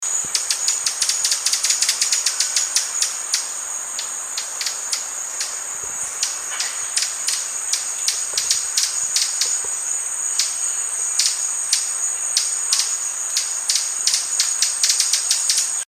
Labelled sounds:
Grey-breasted Sabrewing (Campylopterus largipennis)
- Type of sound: call
- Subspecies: largipennis
- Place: Guyana Trail, Bolívar, Venezuela
- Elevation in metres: 170
- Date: 2009-03-24